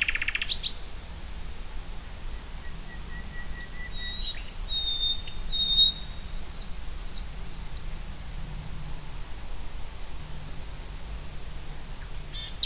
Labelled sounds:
Common Nightingale (Luscinia megarhynchos)
- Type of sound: song